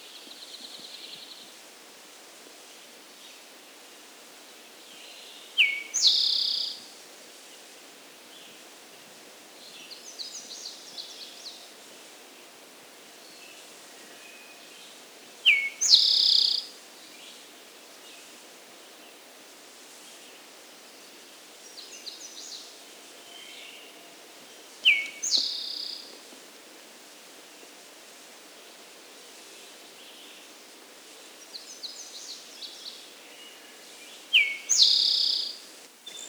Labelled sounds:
Eastern Towhee (Pipilo erythrophthalmus)
- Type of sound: song